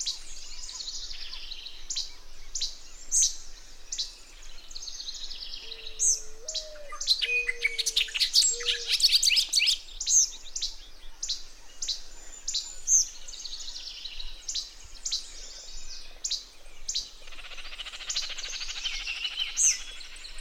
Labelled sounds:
Mourning Dove (Zenaida macroura)
- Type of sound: song